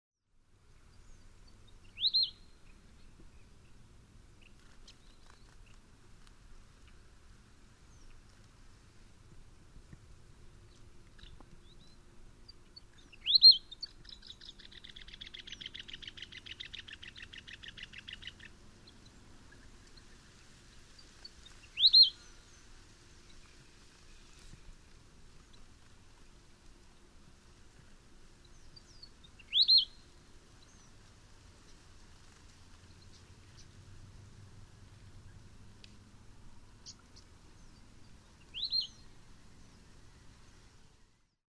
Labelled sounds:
Weebill (Smicrornis brevirostris)
- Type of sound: call
- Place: Cooltong Conservation Park, Berri, South Australia, Australia
- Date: 2023-10-22 07:00